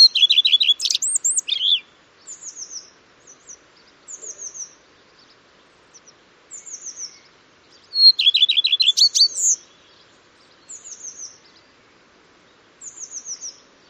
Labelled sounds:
Common Redstart (Phoenicurus phoenicurus)
- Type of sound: song